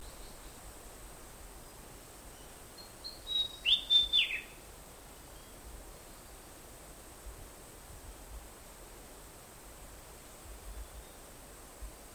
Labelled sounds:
Grey-bellied Tesia (Tesia cyaniventer)
- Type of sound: song
- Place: Tonkin; Fansipan Mts., near Sapa, O Qui Ho, Vietnam
- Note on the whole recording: Previously published on AVoCet as AV5669. Certainty: 100%. ID determined by: not specifically indicated; recordist normally sees birds recorded and indicates if any question. GPS: estimate from Google Earth. Recorded October 19-22, 1997